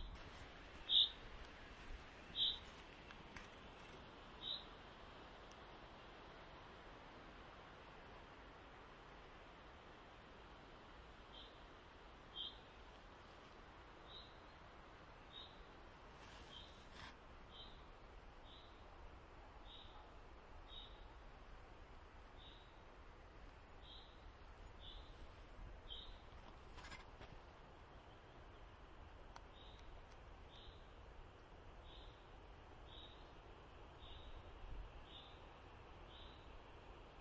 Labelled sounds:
Common Chaffinch (Fringilla coelebs)